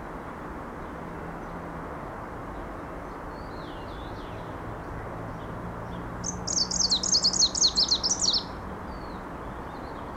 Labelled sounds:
Greenish Warbler (Phylloscopus trochiloides)
- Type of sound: song